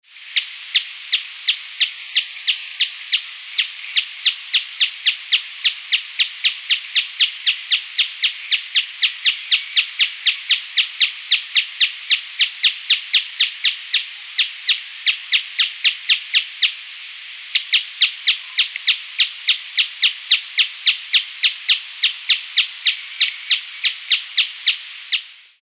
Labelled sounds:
Ochre-flanked Tapaculo (Eugralla paradoxa)
- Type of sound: song
- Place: PN Lago Puelo, Chubut, Argentina